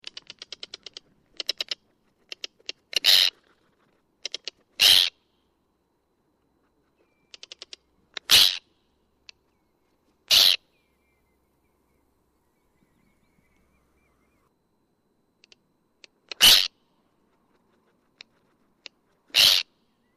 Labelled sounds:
Arctic Tern (Sterna paradisaea)
- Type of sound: alarmcalls
- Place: Vassijaure, Riksgränsen, Lappland, Sweden
- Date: 2008-06-26
- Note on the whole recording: Attacking at nest